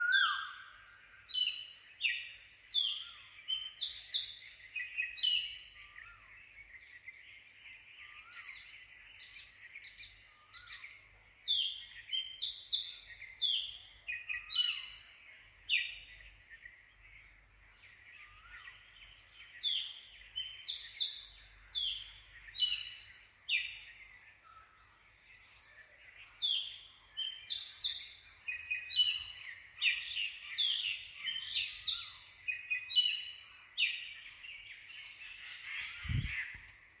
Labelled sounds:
Hair-crested Drongo (Dicrurus hottentottus)
- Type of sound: aberrant, call
- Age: adult
- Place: Gelephu, Bhutan
- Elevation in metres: 221
- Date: 2020-04-30 07:30